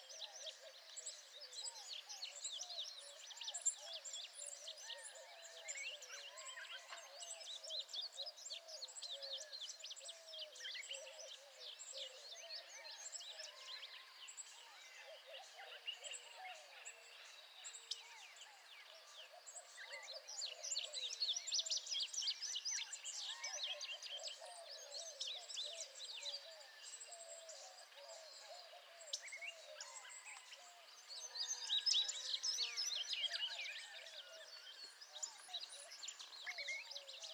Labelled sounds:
Varied Bunting (Passerina versicolor)